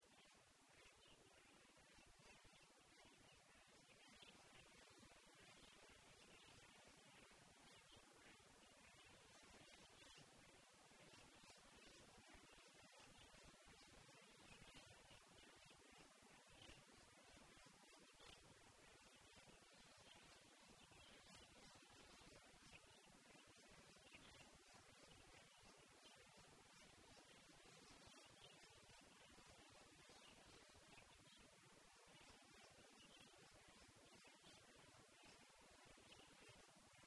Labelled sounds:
Red-headed Bullfinch (Pyrrhula erythrocephala)
- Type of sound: call
- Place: Mandal, Chamoli, Uttarakhand, India
- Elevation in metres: 1500
- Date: 2015-02-27 10:00